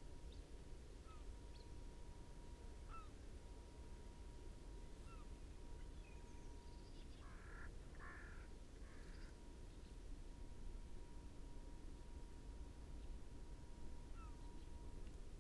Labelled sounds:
European Herring Gull (Larus argentatus)